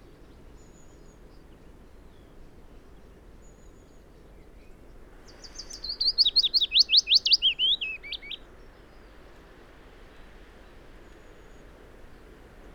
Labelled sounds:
Willow Warbler (Phylloscopus trochilus)
- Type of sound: song